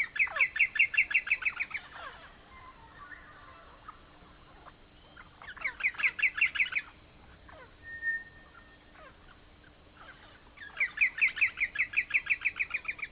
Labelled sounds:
Dusky Antbird (Cercomacroides tyrannina)